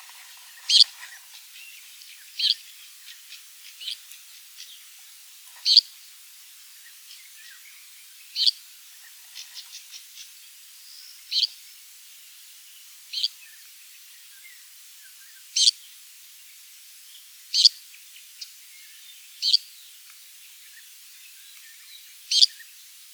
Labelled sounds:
Corn Bunting (Emberiza calandra)
- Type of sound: alarm call, call
- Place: Montaud, Hérault, Occitanie, France
- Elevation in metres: 120
- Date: 2017-05-27 09:00